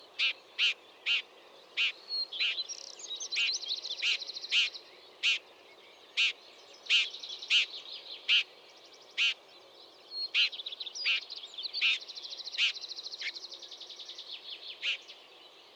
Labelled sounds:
Red-backed Shrike (Lanius collurio)
- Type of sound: call
- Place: Fontainebleau, Seine-et-Marne, Île-de-France, France
- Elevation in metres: 130
- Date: 2020-05-18 06:00